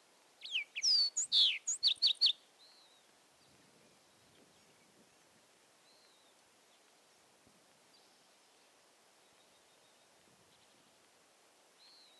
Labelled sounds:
Lark Sparrow (Chondestes grammacus)
- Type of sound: song